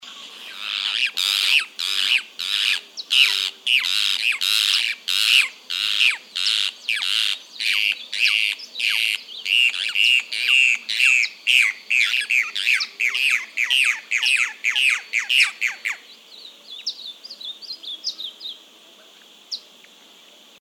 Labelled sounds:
Brown Cacholote (Pseudoseisura lophotes)
- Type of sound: song
- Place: 18km northeast of JV Gonzales, Salta, Argentina
- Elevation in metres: 380
- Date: 2006-12-11 10:00
- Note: Duet from a pair